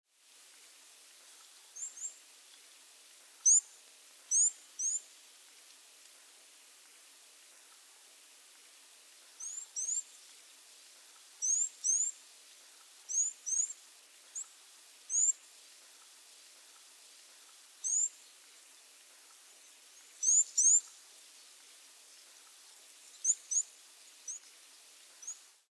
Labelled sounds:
Red-cheeked Cordon-bleu (Uraeginthus bengalus)
- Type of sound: call, flight call
- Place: Buliisa, Bulisa, Western Region, Uganda
- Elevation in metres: 900
- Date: 2015-03-10 14:46